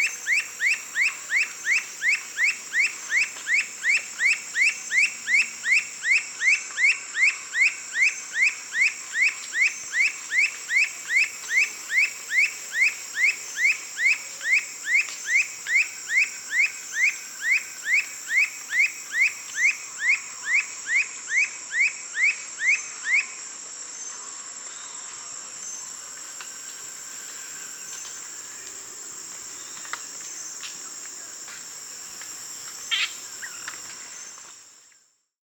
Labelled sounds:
Black-breasted Puffbird (Notharchus pectoralis)